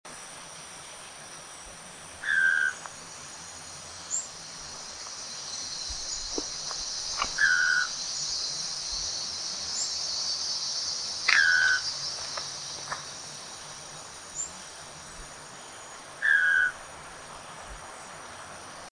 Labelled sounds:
Southern Bentbill (Oncostoma olivaceum)
- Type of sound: song
- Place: Canopy Tower, Panama
- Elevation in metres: 240
- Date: 2001-05-22